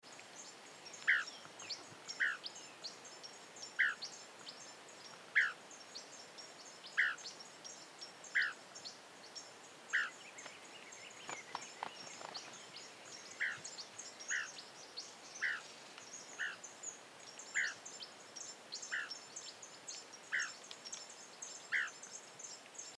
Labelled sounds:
Olivaceous Elaenia (Elaenia mesoleuca)
- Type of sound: call
- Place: Parna Caparaó, Alto Caparaó, Minas Gerais, Brazil
- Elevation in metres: 1870
- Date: 2017-11-18 09:00